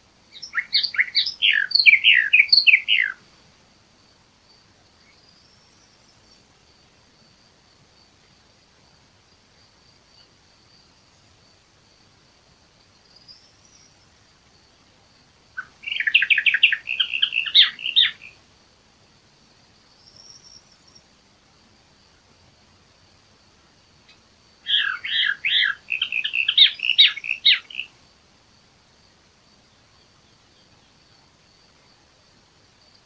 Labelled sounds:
Eastern Orphean Warbler (Curruca crassirostris)
- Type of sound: song